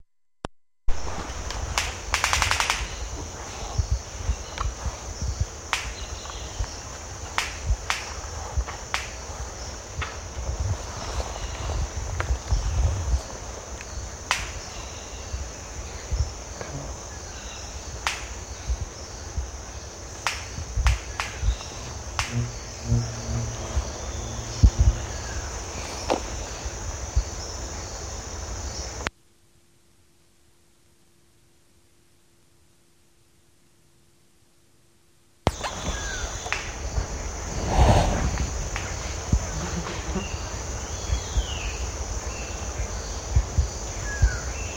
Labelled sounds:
Rufous-vented Ground Cuckoo (Neomorphus geoffroyi)
- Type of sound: bill snap response to playback
- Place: Amazonia Lodge, Alto Madre de Dios, Peru
- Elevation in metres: 500